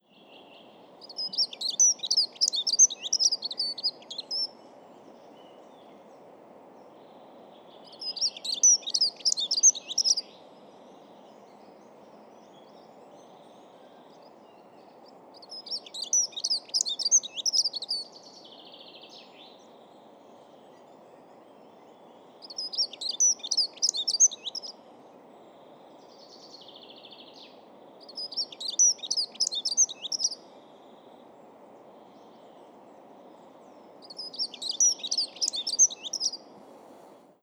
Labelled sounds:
Dunnock (Prunella modularis)
- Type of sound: song
- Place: Baggböle, Umeå, Västerbottens län, Sweden
- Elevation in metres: 10
- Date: 2017-04-26 07:30